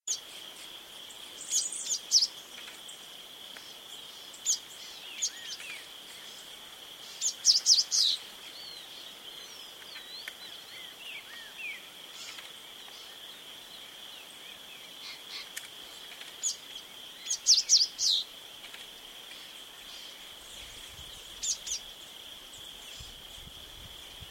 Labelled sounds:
Drab Seedeater (Sporophila simplex)
- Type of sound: song
- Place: Tamborapa, Cajamarca, Peru
- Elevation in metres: 500
- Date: 2014-08-27 06:30
- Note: A single bird about 7-8 meters away feeding in a flowering tree and singing and calling. Natural dry forest